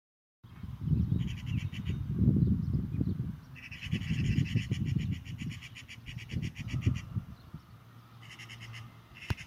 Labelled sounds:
Eurasian Magpie (Pica pica)
- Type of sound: call
- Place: Monte San Savino, Provincia di Arezzo, Toscana, Italy
- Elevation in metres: 260
- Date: 2021-05-27 14:00